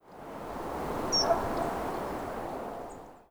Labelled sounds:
Dunnock (Prunella modularis)
- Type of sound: alarm call
- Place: Astorga (near Villadangos del Páramo), León, Castile and León, Spain
- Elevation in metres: 900
- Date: 2024-02-10 12:30
- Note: A bird that twice called a "sii" from a bush as 3 Milvus milvus passed by